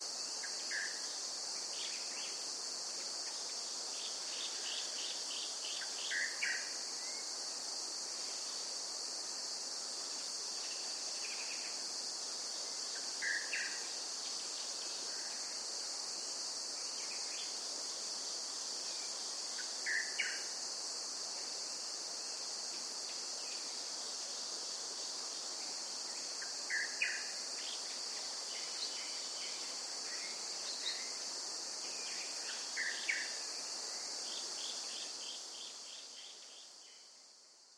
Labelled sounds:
White-bearded Greenbul (Criniger ndussumensis)
- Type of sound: song
- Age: adult
- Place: Mikongo, Lope, Ogooué-Ivindo, Gabon
- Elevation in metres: 420
- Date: 2022-10-27 15:00
- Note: In a mixed species flock